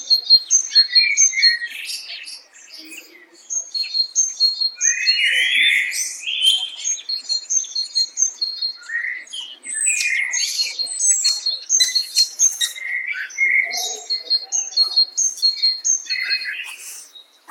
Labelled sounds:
Common Starling (Sturnus vulgaris)